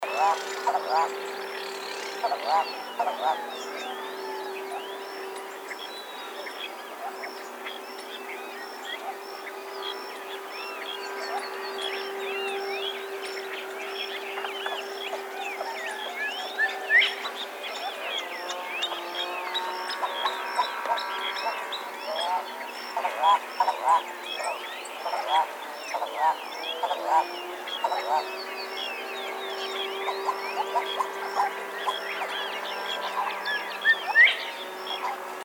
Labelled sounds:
Turquoise-browed Motmot (Eumomota superciliosa)
- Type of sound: song
- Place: La Paz Department, Honduras
- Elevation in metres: 600
- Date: 2020-08-01 07:00